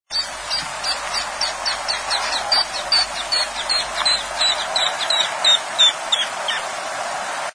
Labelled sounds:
Freckle-breasted Thornbird (Phacellodomus striaticollis)
- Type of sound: song
- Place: Reserva Costanera Sur, Buenos Aires, Argentina
- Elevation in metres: 0
- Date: 2005-09-03